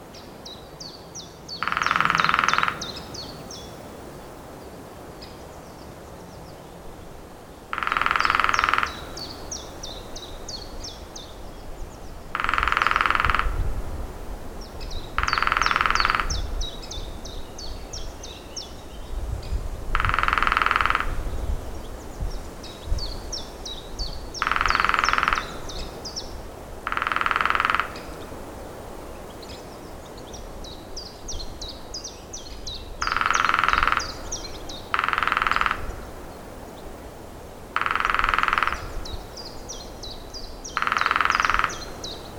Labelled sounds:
Lesser Spotted Woodpecker (Dryobates minor)
- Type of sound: drumming
- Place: Gmina Leoncin (near Rybitew), nowodworski, mazowieckie, Poland
- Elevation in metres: 70
- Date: 2017-04-19 08:00